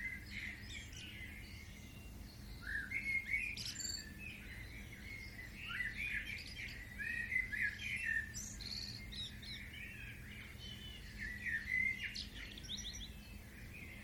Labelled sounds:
Common Blackbird (Turdus merula)
- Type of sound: song